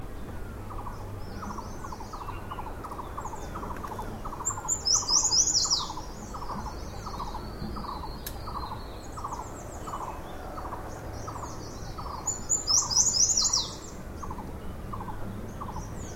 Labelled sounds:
Yellow-vented Warbler (Phylloscopus cantator)
- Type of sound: call
- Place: Koshala, Bhutan
- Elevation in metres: 1000
- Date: 2016-03-10 12:00